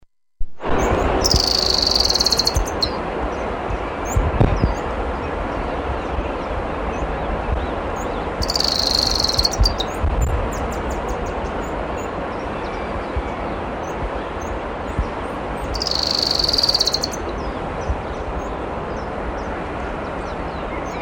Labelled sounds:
Pale-tailed Canastero (Asthenes huancavelicae)
- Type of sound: response to playback
- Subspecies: usheri
- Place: Road to Andahuaylas, below Abancay, Peru
- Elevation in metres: 1800
- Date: 2007-12-08 07:30